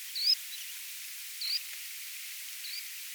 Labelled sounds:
Least Sandpiper (Calidris minutilla)
- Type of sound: call, flight call
- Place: Topolobampo, Ahome, Sinaloa, Mexico
- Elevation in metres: 40
- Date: 2020-03-02 08:30